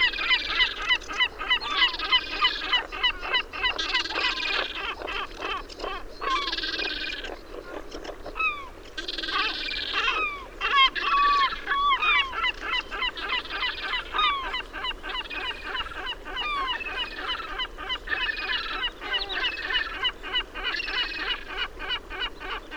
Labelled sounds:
European Herring Gull (Larus argentatus)